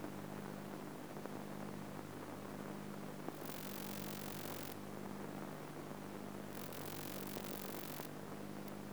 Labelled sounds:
Conocephalus kisi
- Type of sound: calling song
- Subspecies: kisi
- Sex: male
- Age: adult
- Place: Preveza, Neochori near Nikopolis, Greece
- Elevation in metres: 2
- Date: 1986-08-01
- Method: studio recording
- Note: Filename: coki8609_250.wav; light: position-detection lamp; tape no.: R86-6; oder CH0138-9; unbeklebt in Gazekaefig; Mikroentfernung 11,5cm, von links, 45 Grad, Duett mit CH1306